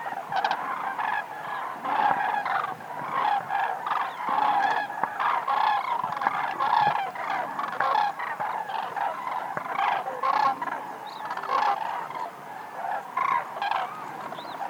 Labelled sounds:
Common Crane (Grus grus)
- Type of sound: flight call